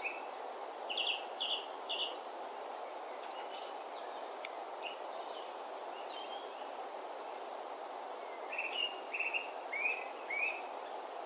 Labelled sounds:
Song Thrush (Turdus philomelos)
- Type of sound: song